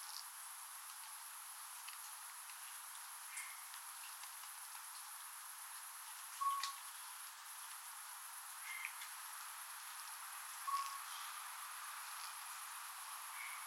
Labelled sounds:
Grey Heron (Ardea cinerea)
- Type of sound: flight call